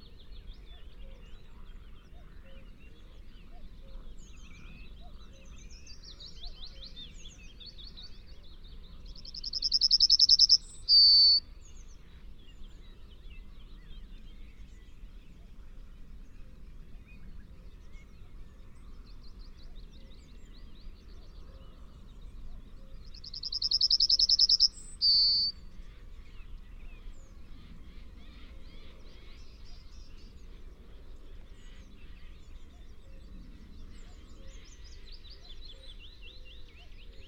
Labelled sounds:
Yellowhammer (Emberiza citrinella)